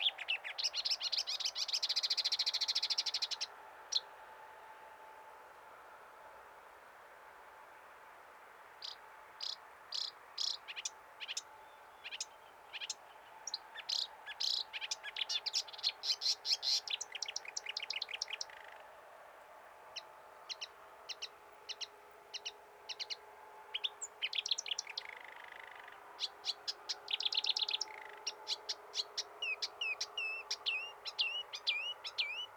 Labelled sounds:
Marsh Warbler (Acrocephalus palustris)
- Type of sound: song